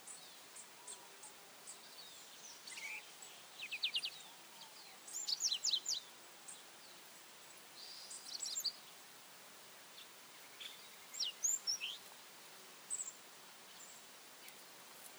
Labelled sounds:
Bewick's Wren (Thryomanes bewickii)